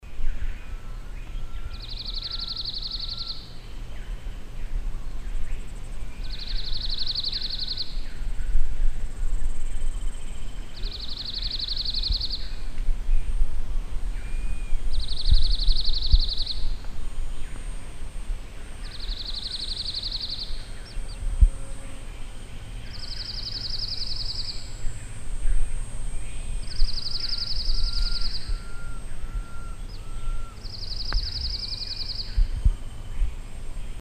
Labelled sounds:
Tooth-billed Wren (Odontorchilus cinereus)
- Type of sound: song
- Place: Cristalino Jungle Lodge, MT, Brazil
- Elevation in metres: 240
- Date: 2007-10-11 09:02